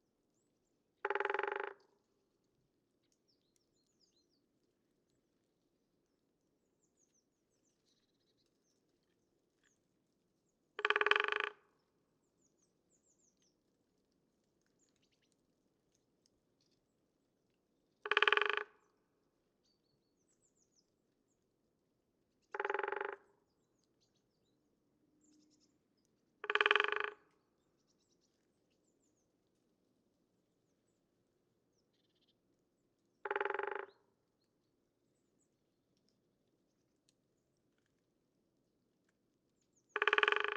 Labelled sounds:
Great Spotted Woodpecker (Dendrocopos major)
- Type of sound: drumming